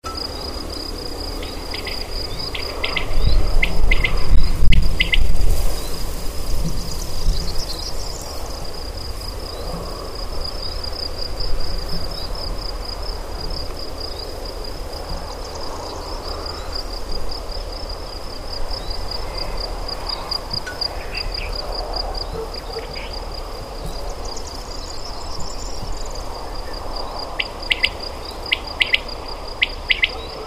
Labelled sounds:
Common Quail (Coturnix coturnix)
- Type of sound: song
- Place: Spezzano della Sila, Cosenza, Calabria, Italy
- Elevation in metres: 1200
- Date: 2015-06-28 15:00